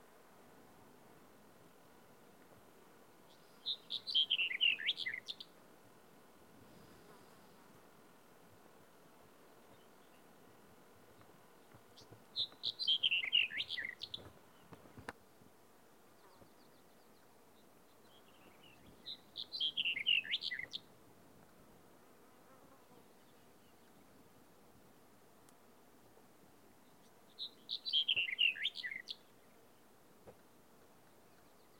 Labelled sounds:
Black-headed Bunting (Emberiza melanocephala)
- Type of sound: song